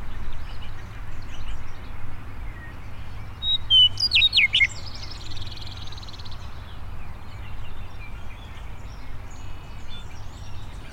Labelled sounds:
Western Meadowlark (Sturnella neglecta)
- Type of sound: song